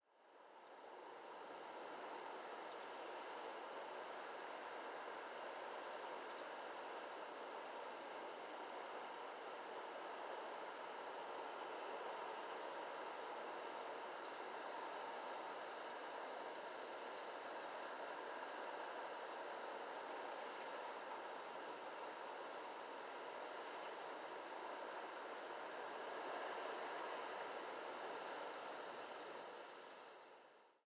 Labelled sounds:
Red-throated Pipit (Anthus cervinus)
- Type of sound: call, flight call
- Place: Robertsfors Ö, Robertsfors Municipality, Västerbottens län, Sweden
- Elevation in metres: 0
- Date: 2022-09-08 06:00
- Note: Flight calls from migrating bird